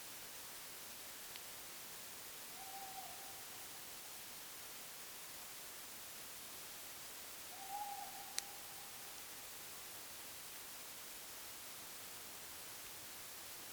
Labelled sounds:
Tawny Owl (Strix aluco)
- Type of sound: song